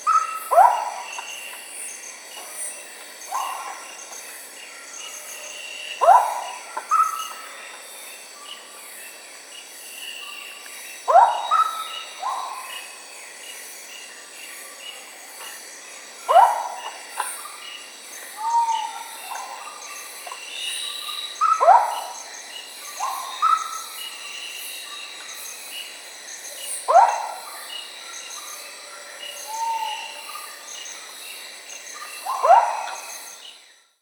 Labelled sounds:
Sunda Scops Owl (Otus lempiji)
- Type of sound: song